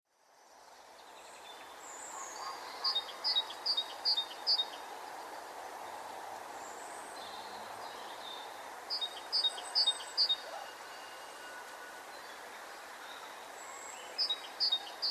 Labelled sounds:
Great Tit (Parus major)
- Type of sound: song
- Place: São Vicente, Braga, Portugal
- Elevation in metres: 190
- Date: 2020-04-25 12:53